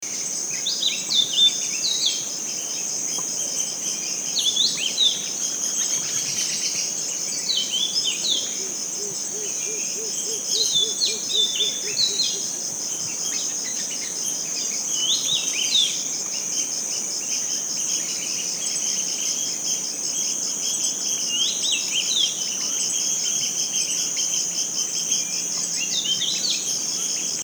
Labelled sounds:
Ashy-bellied White-eye (Zosterops citrinella)
- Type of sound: song
- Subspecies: albiventris
- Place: Tanimbar Islands: Site 2 Yamdena, Maluku, Indonesia
- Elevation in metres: 60
- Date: 2012-08-19 16:50